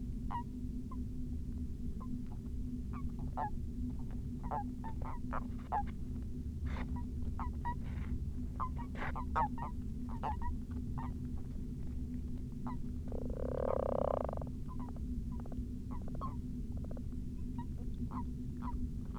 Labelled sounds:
Common Toad (Bufo bufo)
- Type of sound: advertisement call